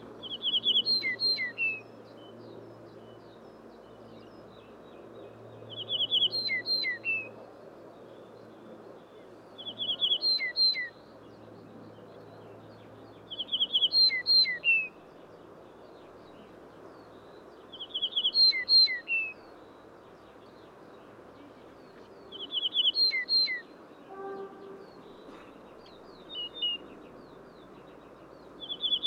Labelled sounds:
Yellow-breasted Bunting (Emberiza aureola)